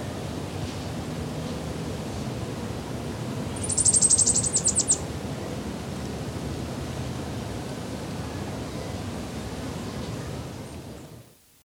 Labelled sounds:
Rusty Flowerpiercer (Diglossa sittoides)
- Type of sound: song